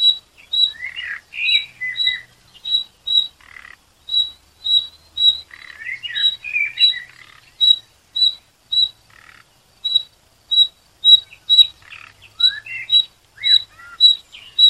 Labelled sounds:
Common Nightingale (Luscinia megarhynchos)
- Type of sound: call